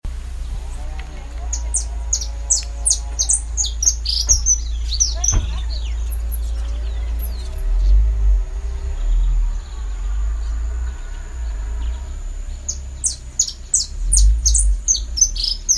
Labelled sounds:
Saffron Finch (Sicalis flaveola)
- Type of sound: song
- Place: San Pedro, Misiónes, Argentina
- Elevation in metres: 550
- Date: 2016-12-09 11:00